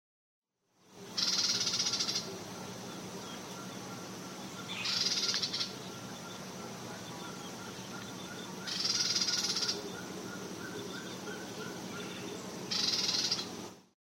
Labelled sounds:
White-breasted Wood Wren (Henicorhina leucosticta)
- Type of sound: call
- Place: Indura Beach Resort, Honduras
- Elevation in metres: 10
- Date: 2022-09-07 07:30